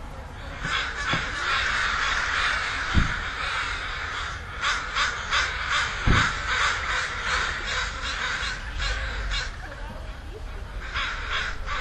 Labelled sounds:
American Crow (Corvus brachyrhynchos)
- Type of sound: call